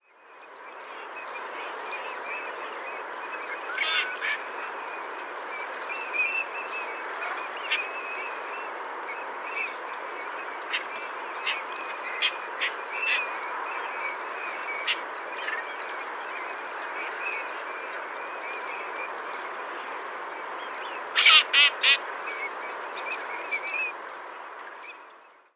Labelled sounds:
Eurasian Teal (Anas crecca)
- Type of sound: call
- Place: Dublin, Dublin City, County Dublin, Ireland
- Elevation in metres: 0
- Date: 2021-12-31 10:30